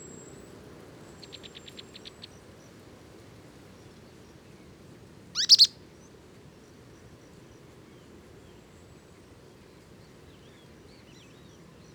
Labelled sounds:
Mouse-colored Tyrannulet (Phaeomyias murina)
- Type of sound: call, song
- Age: adult
- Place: Puxinanã, Paraíba, Brazil
- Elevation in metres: 650
- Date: 2023-03-10 07:00